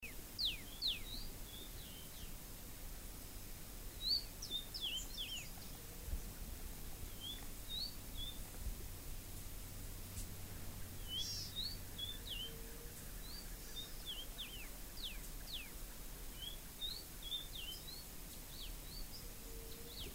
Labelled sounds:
Vermilion Cardinal (Cardinalis phoeniceus)
- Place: Santuario Flamencos. Camaronres. Guajira, Colombia
- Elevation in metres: 0
- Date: 2010-09-21 7:30